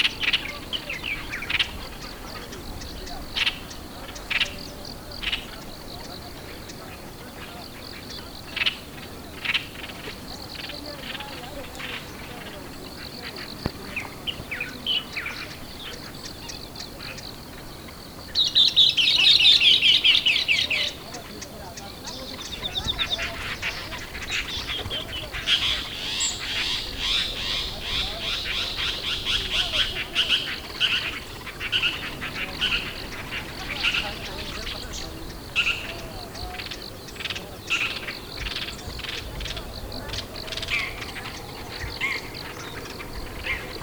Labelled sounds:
Light-vented Bulbul (Pycnonotus sinensis)
- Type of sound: call